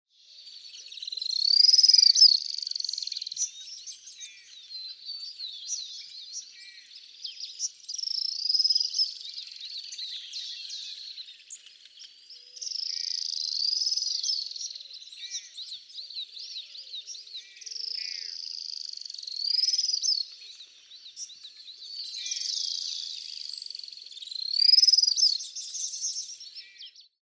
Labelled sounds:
Lark-like Brushrunner (Coryphistera alaudina)
- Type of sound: song
- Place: North-east of Taco Pozo, Chaco, Argentina
- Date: 2013-10-23 07:00